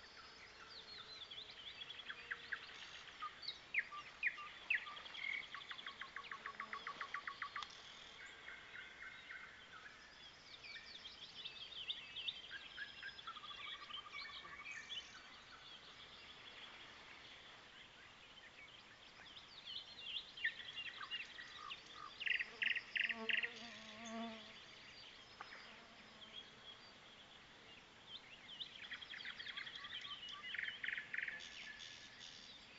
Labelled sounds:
Thrush Nightingale (Luscinia luscinia)
- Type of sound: song